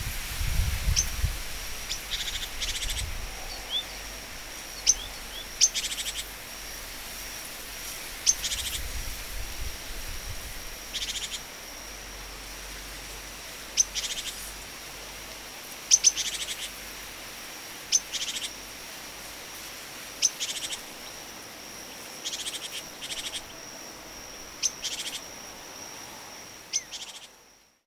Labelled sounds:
Great Tit (Parus major)
- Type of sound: song